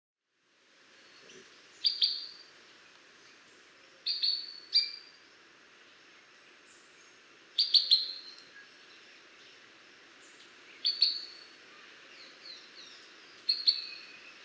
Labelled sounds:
Chestnut-rumped Woodcreeper (Xiphorhynchus pardalotus)